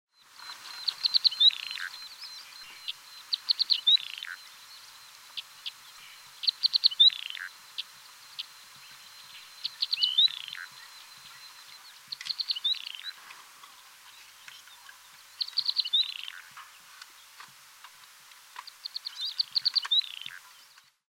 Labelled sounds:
Karoo Lark (Calendulauda albescens)